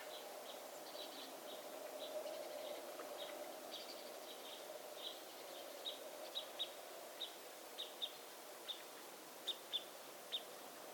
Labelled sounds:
Parrot Crossbill (Loxia pytyopsittacus)